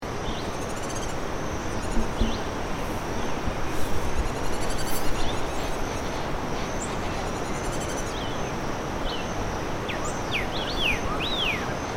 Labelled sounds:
Apical Flycatcher (Myiarchus apicalis)
- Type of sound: song
- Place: Sabanalarga, Antioquia, Colombia
- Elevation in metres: 750
- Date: 2017-06-18 08:00
- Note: Same male as XC405882. Sixth cut, 1 and 27 minutes after 5 cut